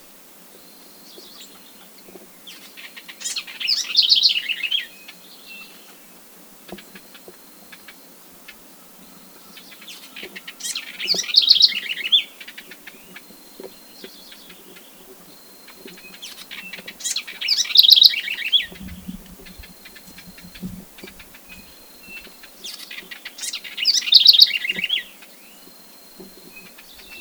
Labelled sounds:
House Wren (Troglodytes aedon)
- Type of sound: song